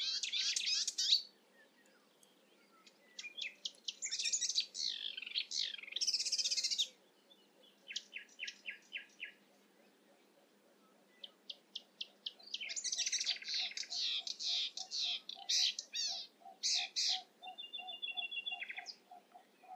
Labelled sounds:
Marsh Warbler (Acrocephalus palustris)
- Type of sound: song